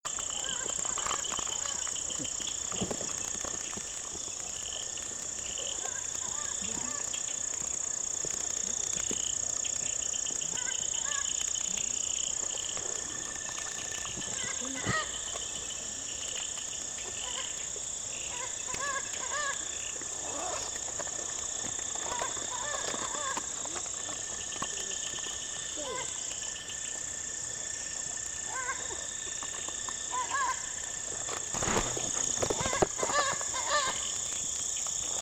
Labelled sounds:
Spot-breasted Ibis (Bostrychia rara)
- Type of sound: call
- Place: Nsuta Forest, Ghana
- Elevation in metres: 60
- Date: 2018-04-01 18:30
- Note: One bird coming in by road near dusk, my first sighting at last